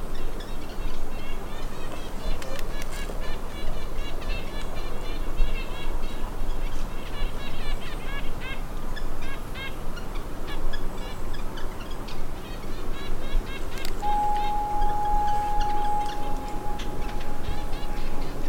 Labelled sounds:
Red-breasted Nuthatch (Sitta canadensis)
- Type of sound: call